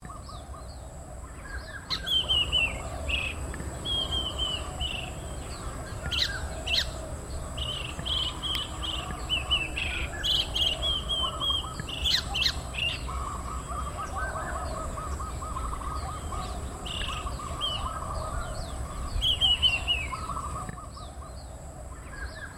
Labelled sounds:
Little Bronze Cuckoo (Chrysococcyx minutillus)
- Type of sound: alarm call, call, song
- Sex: male
- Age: adult
- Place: Sekinchan, Selangor, Malaysia
- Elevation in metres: 10
- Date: 2022-05-28 09:00
- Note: 5 individual male at the same time